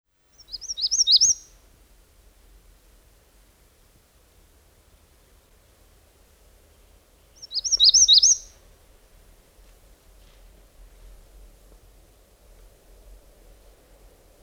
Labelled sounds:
Magnolia Warbler (Setophaga magnolia)
- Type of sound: song
- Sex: male
- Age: adult
- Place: Canim Lake east end, British Columbia, Canada
- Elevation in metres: 800
- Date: 1985-07-07 06:30
- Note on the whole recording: Mono. One Omni mic in parabola. Analog cassette tape